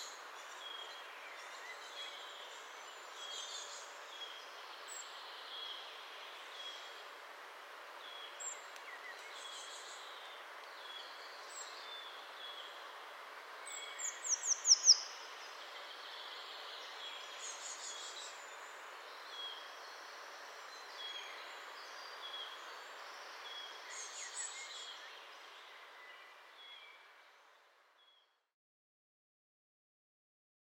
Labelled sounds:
Red-breasted Flycatcher (Ficedula parva)
- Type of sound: song